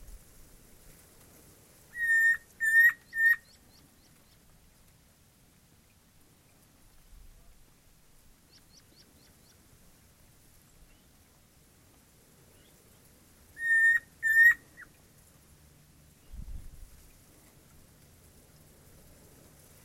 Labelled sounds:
Rufous-faced Antpitta (Grallaria erythrotis)
- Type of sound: song